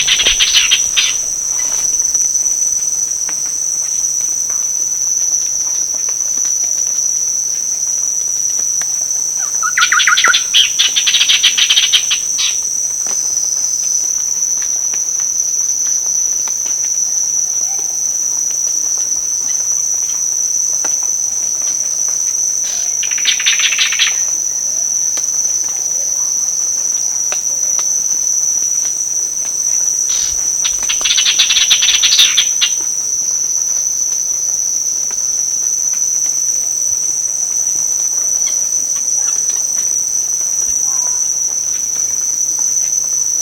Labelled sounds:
Grey-cheeked Tit-Babbler (Mixornis flavicollis)
- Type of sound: call
- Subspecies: prillwitzi
- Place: Kangayan, Sumenep Regency, East Java, Indonesia
- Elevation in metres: 40
- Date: 2010-12-19 05:30